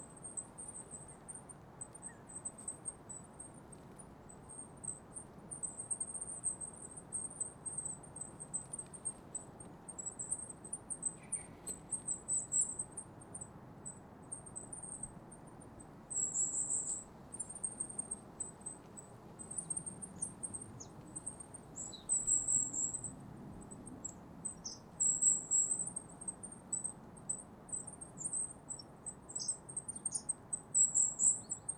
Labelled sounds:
Goldcrest (Regulus regulus)
- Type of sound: call
- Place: Dahme-Spreewald (near Königs Wusterhausen), Brandenburg, Germany
- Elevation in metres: 40
- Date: 2023-10-21 12:39
- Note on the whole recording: several individuals, mostly without other species